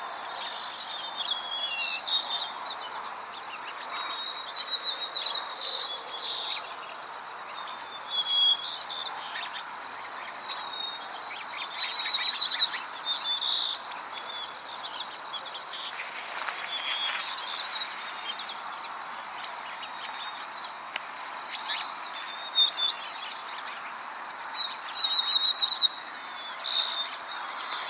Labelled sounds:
White-crowned Sparrow (Zonotrichia leucophrys)
- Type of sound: song
- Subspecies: gambelii
- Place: Davis, CA, United States
- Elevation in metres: 20
- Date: 2020-03-31 19:30
- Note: evening flock